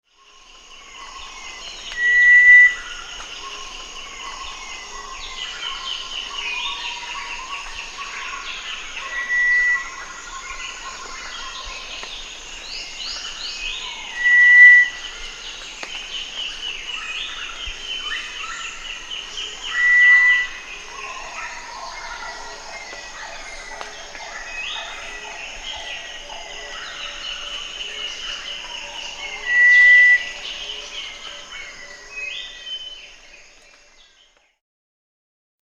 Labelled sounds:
Bornean Wren-Babbler (Ptilocichla leucogrammica)
- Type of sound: call
- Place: Danum Valley, Sabah, Borneo, Malaysia
- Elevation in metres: 300